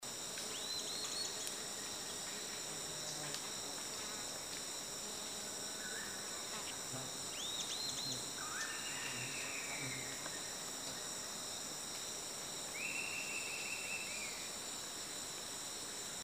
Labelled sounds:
Todd's Sirystes (Sirystes subcanescens)
- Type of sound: song
- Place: Almeirim/Pará, Brazil
- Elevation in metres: 80
- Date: 2011-07-27 18:00